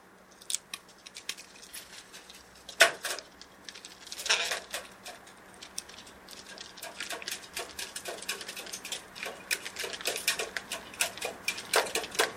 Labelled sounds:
Hooded Crow (Corvus cornix)